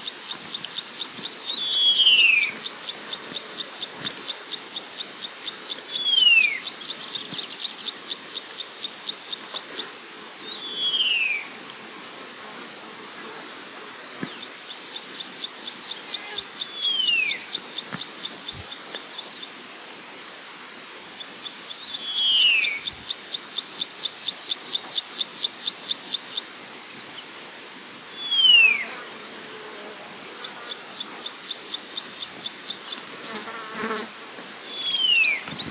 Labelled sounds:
Karoo Long-billed Lark (Certhilauda subcoronata)
- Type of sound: call